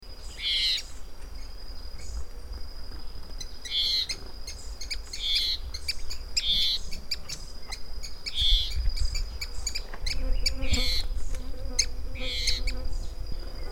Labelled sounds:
Red-eyed Vireo (Vireo olivaceus)
- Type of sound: song
- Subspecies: diversus
- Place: Forestal Belga (Cruce Caballero), San Pedro, Misiones, Argentina
- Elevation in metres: 420
- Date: 2019-10-13 10:00
- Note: BLL520-33 "AVES ARGENTINAS/AOP Inventario Fauna"